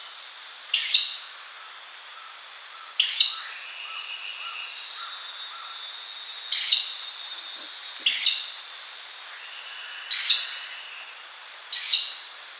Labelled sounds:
Pale-mandibled Aracari (Pteroglossus erythropygius)
- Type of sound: call, song
- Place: Rio Canandé Reserve, Esmeraldas, Ecuador
- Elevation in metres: 300
- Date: 2012-03-20 9:40
- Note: heard in the forest of Canande Reserve, the main sound is calls of Pale-mandibled Arassari, Black-throated Trogon is the other sound at 4-6 sec. into the recording